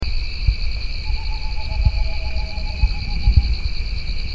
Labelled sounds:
White-throated Screech Owl (Megascops albogularis)
- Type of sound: song, song (duet?)
- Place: ACP Abra Patricia-Alto Nieva, San Martín, Peru
- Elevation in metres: 2600
- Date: 2006-09-22 22:00